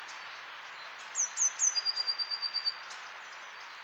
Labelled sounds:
Eurasian Blue Tit (Cyanistes caeruleus)
- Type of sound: song
- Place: Wrocław Voivodeship (near Wrocław), Wrocław, Województwo dolnośląskie, Poland
- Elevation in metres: 130
- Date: 2019-04-18 12:00
- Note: Bird singing while perched on a deciduous tree (no leaves yet). City park on a sunny day. High-pass filter 12 db 1500 Hz